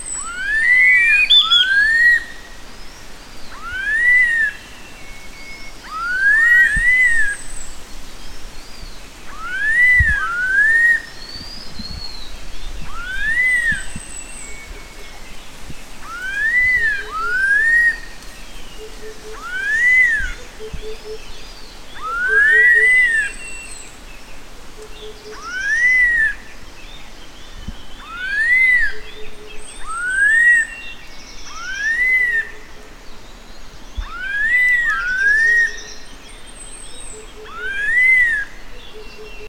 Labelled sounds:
Red-tailed Laughingthrush (Trochalopteron milnei)
- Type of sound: song